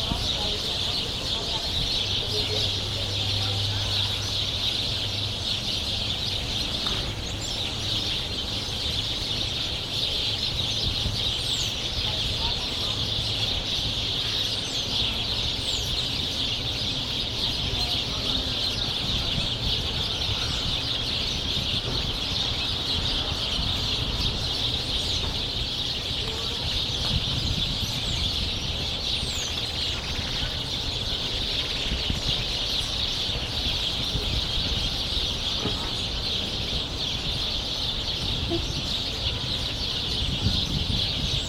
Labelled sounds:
House Sparrow (Passer domesticus)
- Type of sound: call